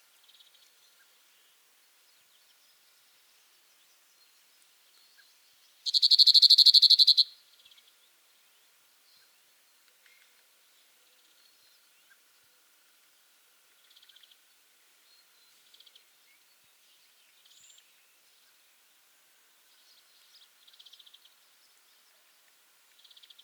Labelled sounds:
Cirl Bunting (Emberiza cirlus)
- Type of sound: song